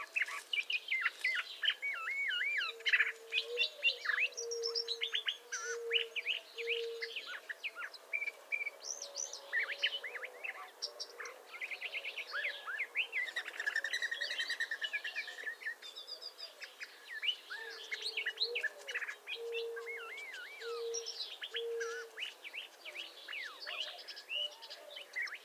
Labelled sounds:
Curve-billed Thrasher (Toxostoma curvirostre)